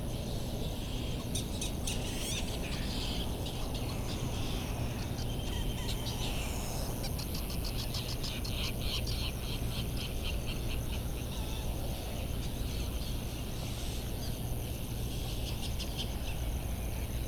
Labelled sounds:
Bonin Petrel (Pterodroma hypoleuca)